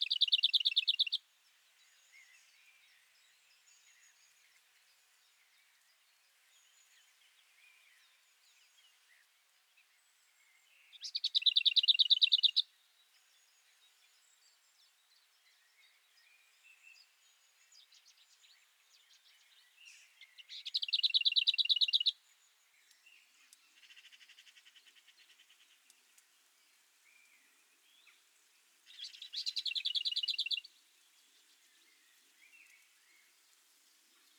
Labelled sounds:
Lesser Whitethroat (Curruca curruca)
- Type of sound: song